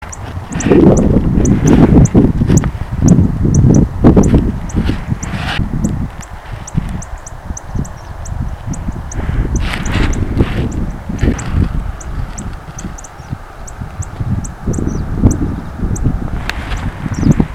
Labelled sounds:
Little Bunting (Emberiza pusilla)
- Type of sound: alarm call
- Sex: female, male
- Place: Momskiy Natsional'nyy Ulus, Sakha Republic, Russian Federation
- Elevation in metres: 1200
- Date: 2021-07-01 08:30